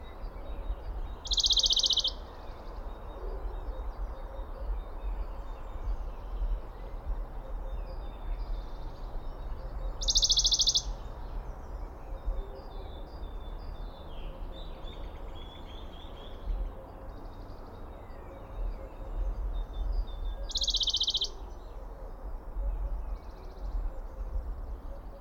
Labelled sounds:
Western Bonelli's Warbler (Phylloscopus bonelli)
- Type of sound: song